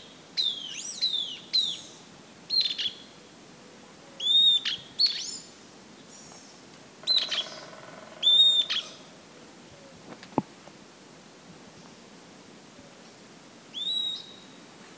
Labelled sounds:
Southern Beardless Tyrannulet (Camptostoma obsoletum)